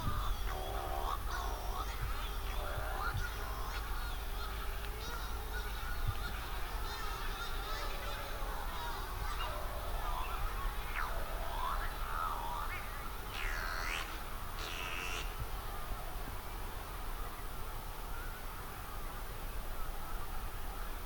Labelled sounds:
Scopoli's Shearwater (Calonectris diomedea)
- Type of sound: song
- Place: Lampedusa e Linosa (near Linosa), Province of Agrigento, Sicily, Italy
- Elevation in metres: 10
- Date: 2021-10-19 06:05